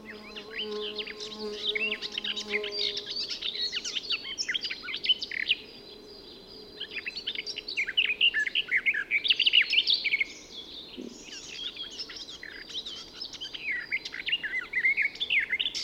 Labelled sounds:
Garden Warbler (Sylvia borin)
- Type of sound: song